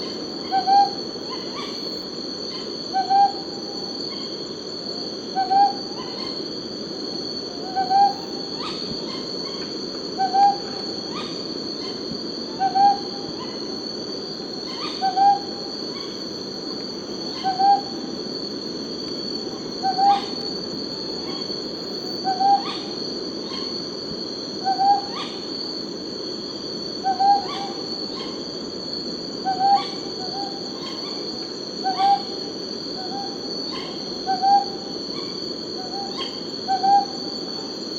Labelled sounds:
Ryukyu Scops Owl (Otus elegans)